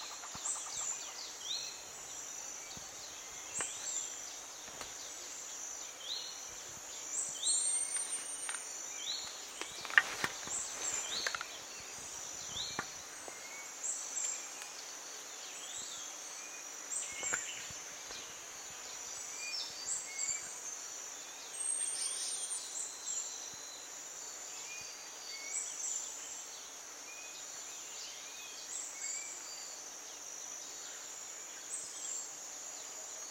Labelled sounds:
Timor Stubtail (Urosphena subulata)
- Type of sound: call, song
- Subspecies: undescribed
- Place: Subo, Apui, Alor, Indonesia
- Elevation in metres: 1000
- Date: 2009-12-04 09:00
- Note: Song plus call